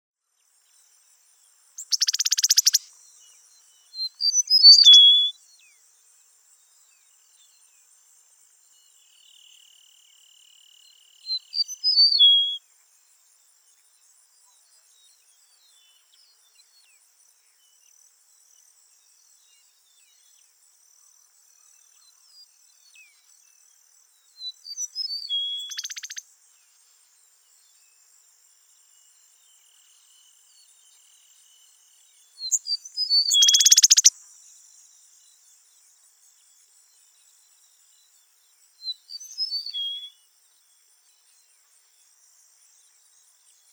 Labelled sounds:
Eastern Meadowlark (Sturnella magna)
- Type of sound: call, song
- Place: River Lakes Conservation Area near Viera, Brevard Co, Florida, United States
- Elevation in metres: 0
- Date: 2013-10-30 10:52
- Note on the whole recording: singing/calling from fence post, same bird was singing and calling, at times the singing and calling overlapped from the same bird